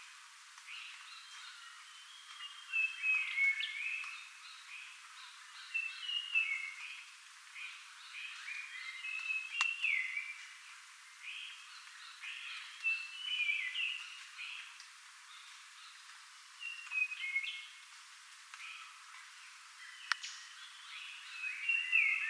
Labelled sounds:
Olive-flanked Ground Robin (Cossypha anomala)
- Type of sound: song